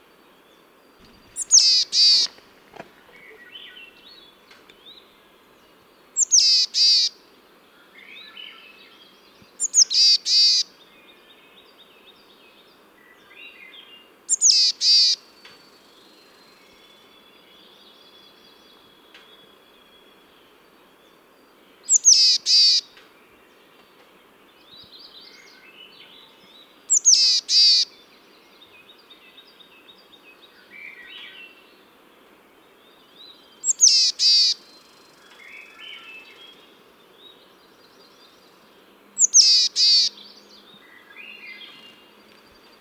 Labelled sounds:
Boreal Chickadee (Poecile hudsonicus)
- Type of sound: song
- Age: adult
- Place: Scott Bog Road, Coos Co., New Hampshire, United States
- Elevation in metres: 600
- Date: 2021-06-18 05:00